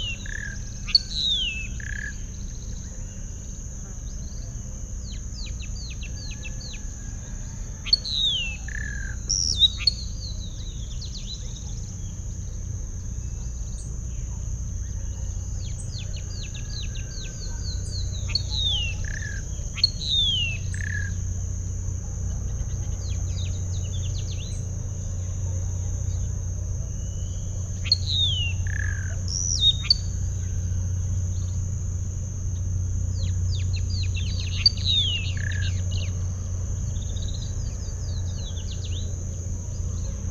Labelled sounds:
Black Catbird (Melanoptila glabrirostris)
- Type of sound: song